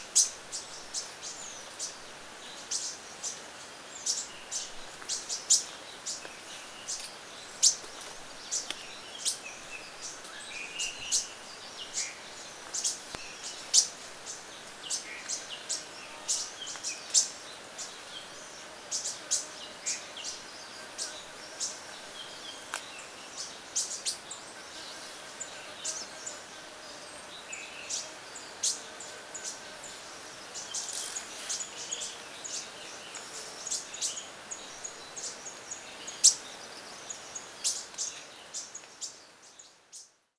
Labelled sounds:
Mrs. Gould's Sunbird (Aethopyga gouldiae)
- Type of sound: call